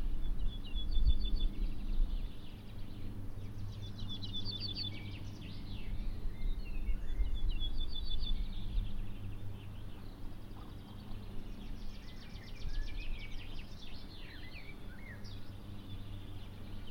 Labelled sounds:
Ortolan Bunting (Emberiza hortulana)
- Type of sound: song